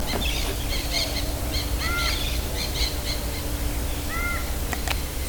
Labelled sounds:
Maroon-bellied Parakeet (Pyrrhura frontalis)
- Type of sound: flight call
- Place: Siderópolis, Santa Catarina state, Brazil
- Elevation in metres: 180
- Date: 2014-08-09 14:00